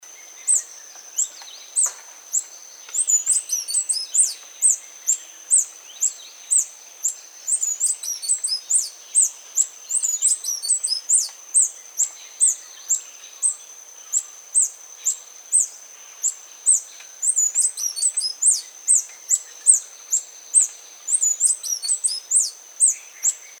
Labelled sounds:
Stripe-throated Hermit (Phaethornis striigularis)
- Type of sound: lekking
- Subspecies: subrufescens
- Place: Rio Palenque, Patricia Pilar, Pichincha, Ecuador
- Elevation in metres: 250
- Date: 2001-07-30 07:30
- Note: Song from one bird at a lek